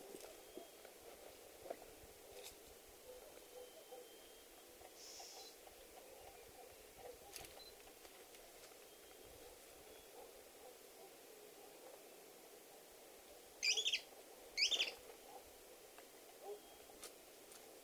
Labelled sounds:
Serra do Mar Tyrannulet (Phylloscartes difficilis)
- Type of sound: call